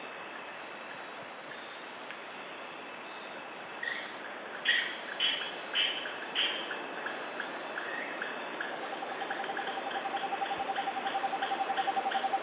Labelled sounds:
Black-capped Screech Owl (Megascops atricapilla)
- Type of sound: song